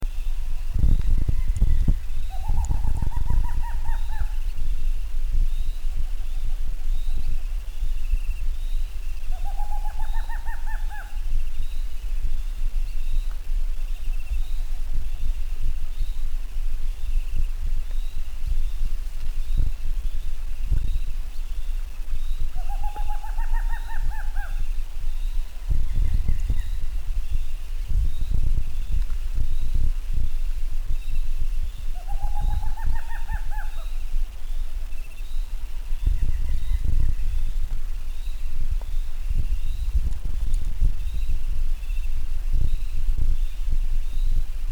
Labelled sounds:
Koepcke's Screech Owl (Megascops koepckeae)
- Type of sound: song
- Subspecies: koepckeae
- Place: Peru Sinsicap, La Libertad, Peru
- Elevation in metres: 2500
- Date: 2005-02-27 5:15